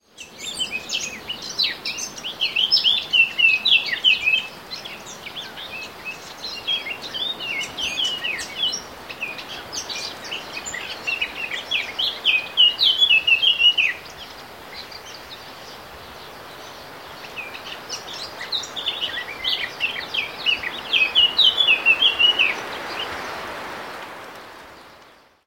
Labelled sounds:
Eurasian Blackcap (Sylvia atricapilla)
- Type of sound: song
- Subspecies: gularis
- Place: Praia, Praia, Cape Verde
- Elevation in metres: 90
- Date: 2013-03-13 06:00